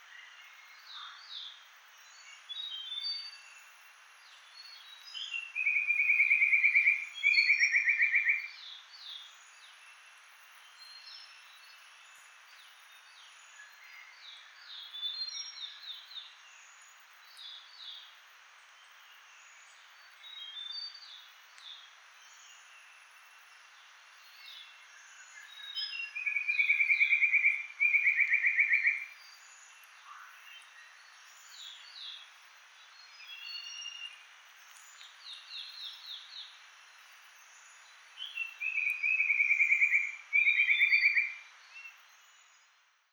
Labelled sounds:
Blyth's Paradise Flycatcher (Terpsiphone affinis)
- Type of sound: song